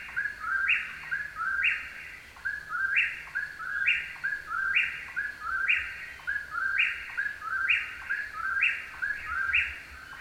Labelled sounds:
Eastern Whip-poor-will (Antrostomus vociferus)